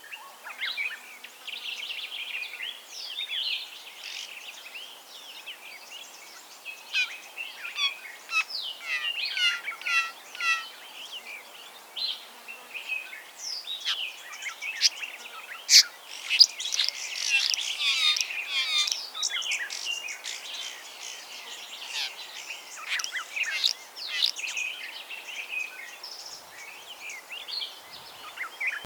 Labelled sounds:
Lesser Striped Swallow (Cecropis abyssinica)
- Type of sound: song